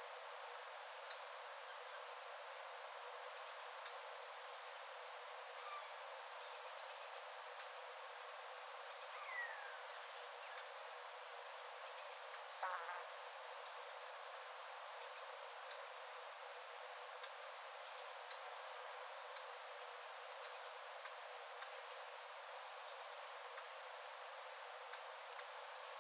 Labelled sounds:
Eurasian Blackcap (Sylvia atricapilla)
- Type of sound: alarm call